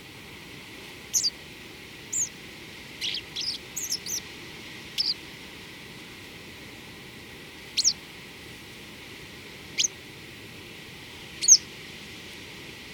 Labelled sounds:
Eastern Yellow Wagtail (Motacilla tschutschensis)